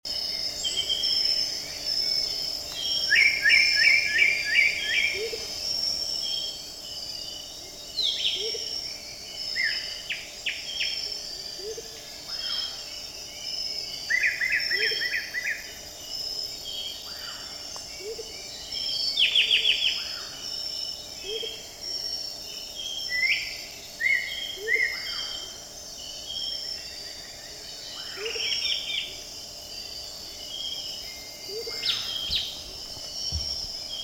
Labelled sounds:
Lawrence's Thrush (Turdus lawrencii)
- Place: PNN Chiribiquete, cunaré- Amú, Colombia
- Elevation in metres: 350
- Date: 2001-01-02